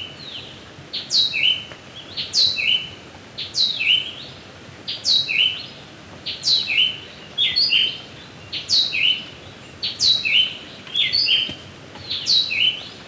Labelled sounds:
Grey-breasted Wood Wren (Henicorhina leucophrys)
- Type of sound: song